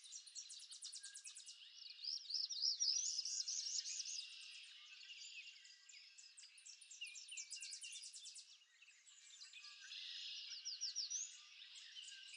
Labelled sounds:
Northern Parula (Setophaga americana)
- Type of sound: song